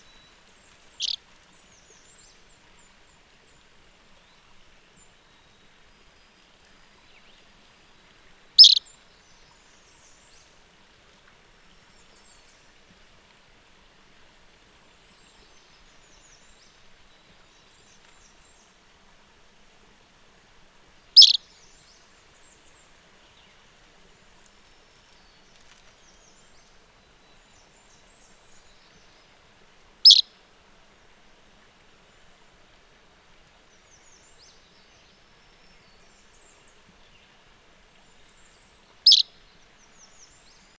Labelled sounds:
Yellow-bellied Flycatcher (Empidonax flaviventris)
- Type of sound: call